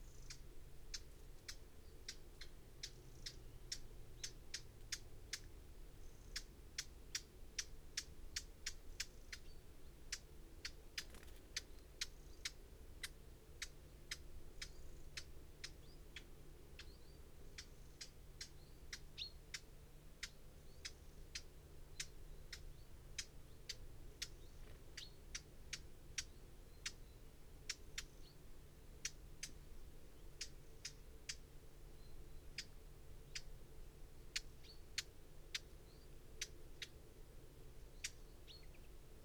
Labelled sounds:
Common Whitethroat (Curruca communis)
- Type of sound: call
- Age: adult
- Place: Ryedale District (near West Lutton), North Yorkshire, England, United Kingdom
- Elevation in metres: 100
- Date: 2021-08-24 06:57
- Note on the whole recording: Whitethroat call ... not edited ... background noise